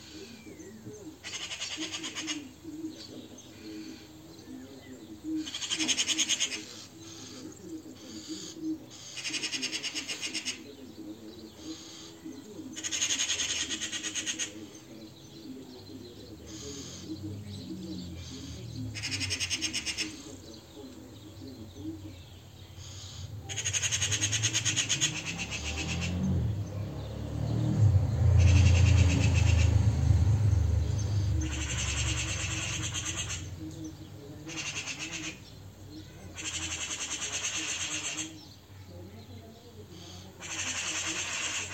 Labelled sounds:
Eurasian Magpie (Pica pica)
- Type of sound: call
- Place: Cuenca Alta del Manzanares (near Miraflores de la Sierra), Madrid, Community of Madrid, Spain
- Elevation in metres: 1000
- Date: 2020-05-20 14:25